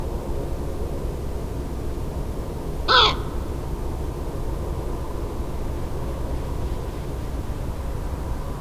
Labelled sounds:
Eurasian Bittern (Botaurus stellaris)
- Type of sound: flight call
- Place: Eaton Bray, Central Bedfordshire, England, United Kingdom
- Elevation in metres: 100
- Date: 2019-11-08 00:54
- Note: Nocmig recording with Telinga PRO5 PIP and parabolic dish